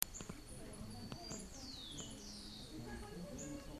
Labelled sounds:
Rufous-collared Sparrow (Zonotrichia capensis)
- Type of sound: song
- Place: Urpuma, Sandillani, PNN Cotapata, La Paz, Bolivia
- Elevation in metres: 1950